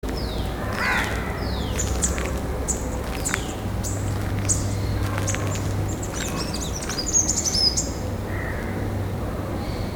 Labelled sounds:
Purple-rumped Sunbird (Leptocoma zeylonica)
- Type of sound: call, song
- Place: Bardez (near Calangute), North Goa, Goa, India
- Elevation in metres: 10
- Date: 2013-12-09 06:30